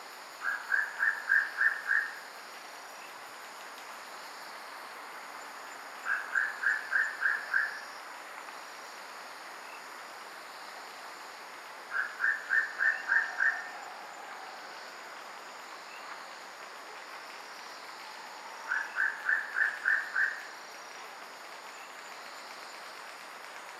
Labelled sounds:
Azure-breasted Pitta (Pitta steerii)